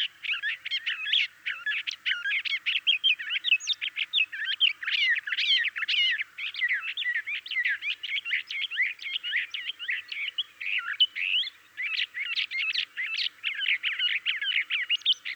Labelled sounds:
Bendire's Thrasher (Toxostoma bendirei)
- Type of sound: song